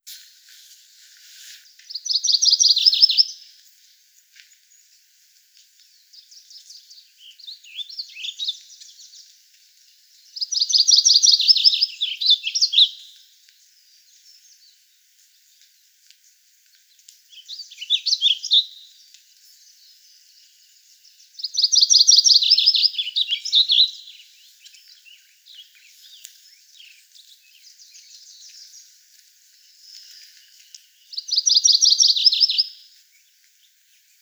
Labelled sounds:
MacGillivray's Warbler (Geothlypis tolmiei)
- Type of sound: song
- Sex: male
- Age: adult
- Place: Myrtle Point, Coos County, Oregon, United States
- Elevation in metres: 20
- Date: 2021-05-07 10:00